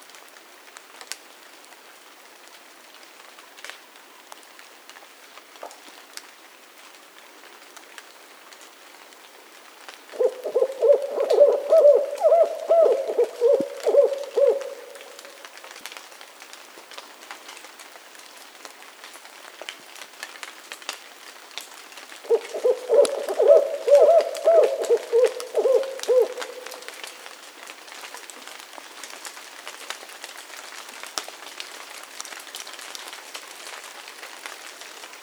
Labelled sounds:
Fulvous Owl (Strix fulvescens)
- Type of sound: song